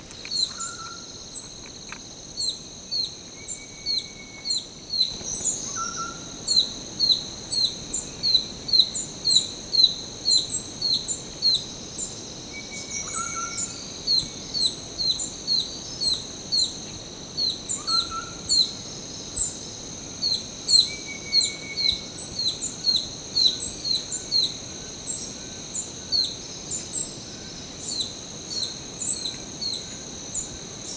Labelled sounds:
Greyish-crowned Leafbird (Chloropsis lazulina)
- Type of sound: call
- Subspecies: melliana
- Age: adult
- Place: 德孚自然保护区(DoFu Natural Reserve), Baise, Guangxi, China
- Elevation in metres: 1200
- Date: 2022-08-03 07:18
- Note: zoom F1+sgh6 recorded